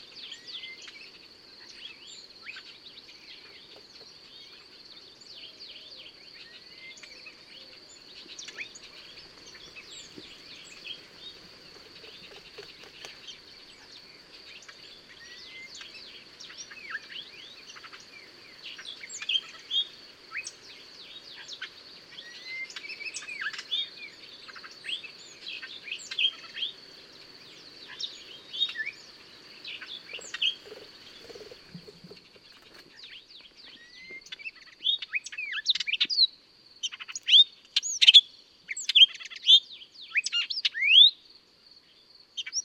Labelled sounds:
Hooded Oriole (Icterus cucullatus)
- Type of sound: dawn song